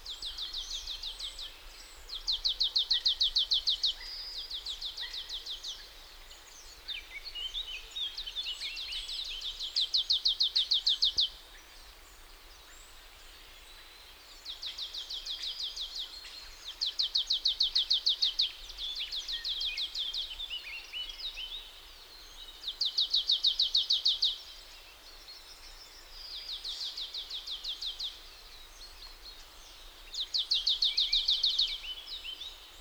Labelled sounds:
Marsh Tit (Poecile palustris)